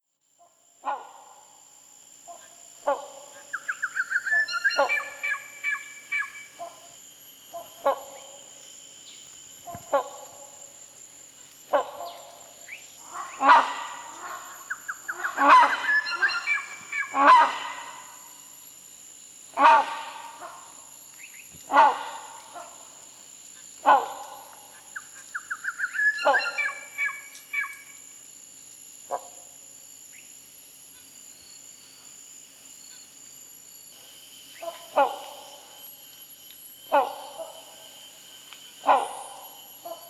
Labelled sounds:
Rhinoceros Hornbill (Buceros rhinoceros)
- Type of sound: call
- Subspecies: rhinoceros
- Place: Taman Negara National Park, Malaysia
- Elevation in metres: 110
- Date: 1988-02-21 11:00